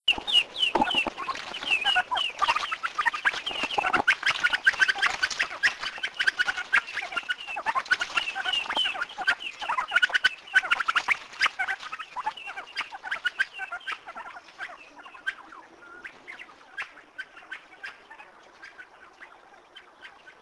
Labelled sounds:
Venezuelan Wood Quail (Odontophorus columbianus)
- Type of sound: alarm call
- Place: Henri Pittier National Park, Mario Briceno Iragorry, Aragua, Venezuela
- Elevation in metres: 1600
- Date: 2010-07-01 00:00